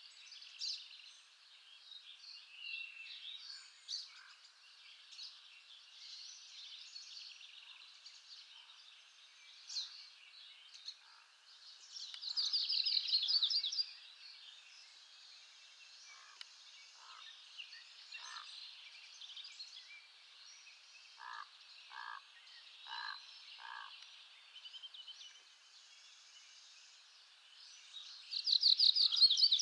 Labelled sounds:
Audubon's Warbler (Setophaga auduboni)
- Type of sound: song